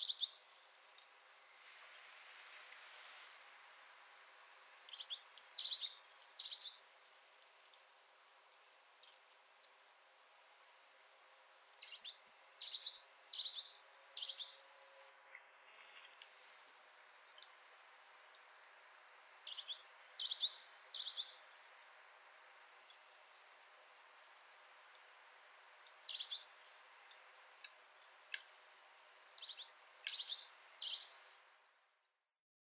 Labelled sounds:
European Crested Tit (Lophophanes cristatus)
- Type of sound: call